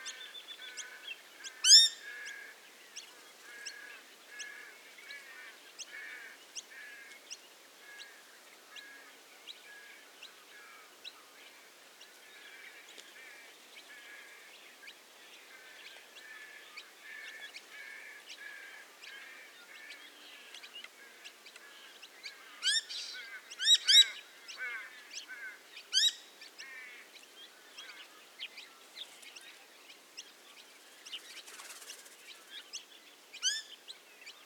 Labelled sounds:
Yellow-throated Miner (Manorina flavigula)
- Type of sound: call